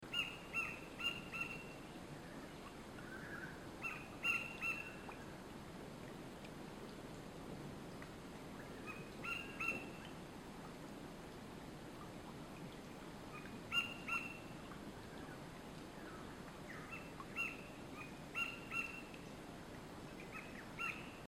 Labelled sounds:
Torresian Kingfisher (Todiramphus sordidus)
- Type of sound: call
- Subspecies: sordidus
- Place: Tweed Heads South, New South Wales, Australia
- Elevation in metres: 0
- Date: 2016-12-26 07:00
- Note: A pair of birds calling